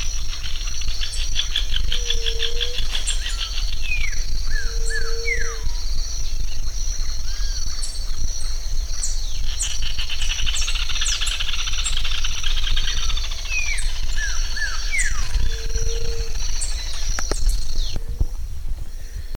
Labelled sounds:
White-bellied Spinetail (Mazaria propinqua)
- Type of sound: song